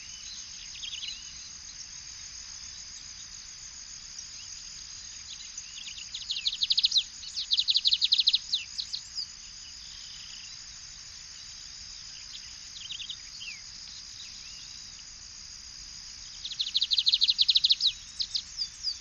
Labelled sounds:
Lined Seedeater (Sporophila lineola)
- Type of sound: song